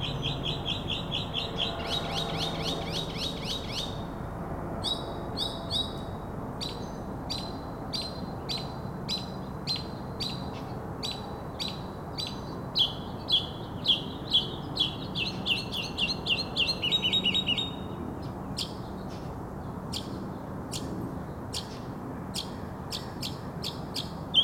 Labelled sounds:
Northern Mockingbird (Mimus polyglottos)
- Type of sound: song